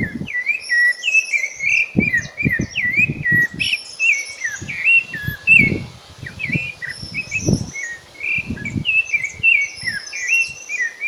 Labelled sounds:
Rufous-bellied Thrush (Turdus rufiventris)
- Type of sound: song